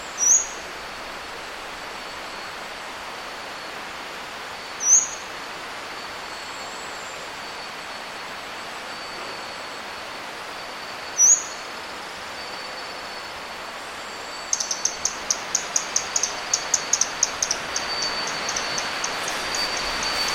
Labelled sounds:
Black-sided Flowerpecker (Dicaeum monticolum)
- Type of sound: call
- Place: Mount Kinabalu, Jalan Kinabalu, Sabah, Malaysia
- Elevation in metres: 1800
- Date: 2013-08-16 09:00
- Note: Perched bird then rapid ticking given in flight